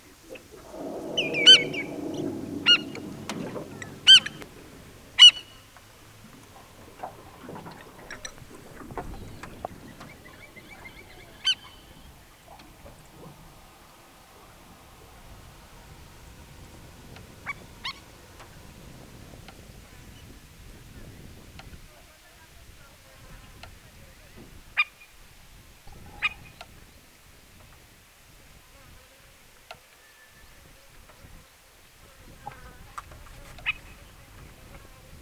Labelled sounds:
African Skimmer (Rynchops flavirostris)
- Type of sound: call
- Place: Okavango Pan Handle, Botswana
- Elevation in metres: 1000
- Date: 2018-11-18 09:00